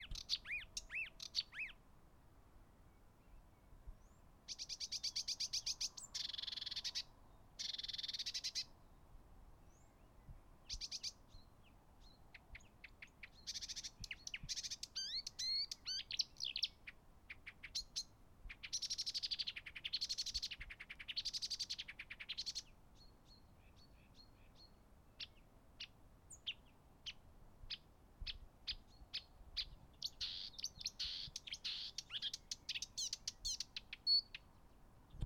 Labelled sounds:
Marsh Warbler (Acrocephalus palustris)
- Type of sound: song
- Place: Uppsala, Uppsala, Uppsala län, Sweden
- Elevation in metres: 10
- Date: 2020-06-14 23:00